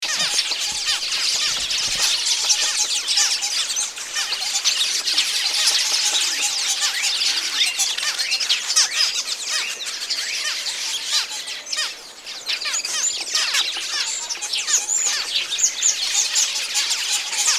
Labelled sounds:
Southern Brown-throated Weaver (Ploceus xanthopterus)
- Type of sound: call, song
- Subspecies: xanthopterus
- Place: Mvuu, Liwonde, Malawi
- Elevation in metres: 480
- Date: 2015-12-07 08:54